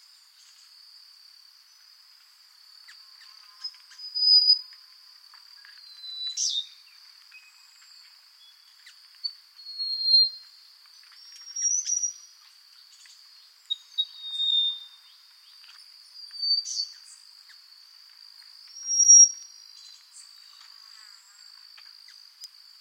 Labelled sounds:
Rufous-headed Tailorbird (Phyllergates heterolaemus)
- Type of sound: song